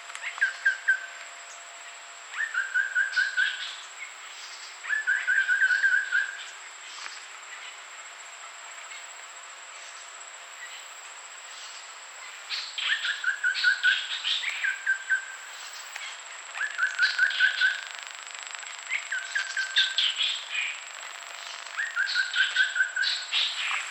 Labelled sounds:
Pin-striped Tit-Babbler (Mixornis gularis)
- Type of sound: call